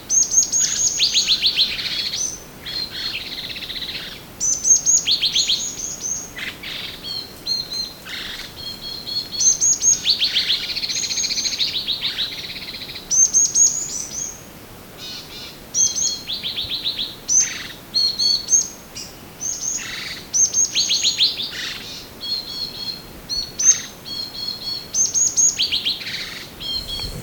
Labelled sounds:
Yellow-cheeked Tit (Machlolophus spilonotus)
- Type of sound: alarm call, song
- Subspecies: rex
- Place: 武宣百崖槽大峡谷, Laibin, Guangxi, China
- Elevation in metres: 5
- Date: 2023-01-19 09:22
- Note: a pair calling to my pishing in lower trees